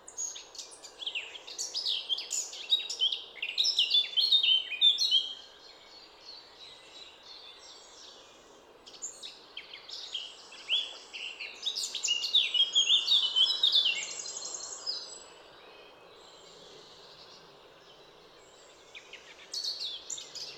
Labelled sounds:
Eurasian Blackcap (Sylvia atricapilla)
- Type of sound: song